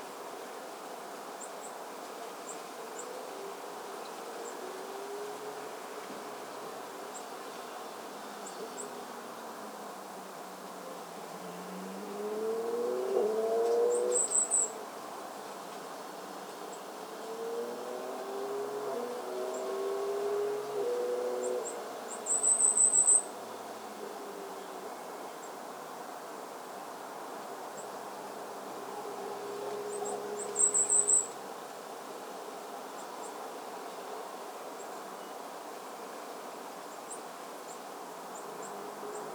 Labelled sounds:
Goldcrest (Regulus regulus)
- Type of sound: call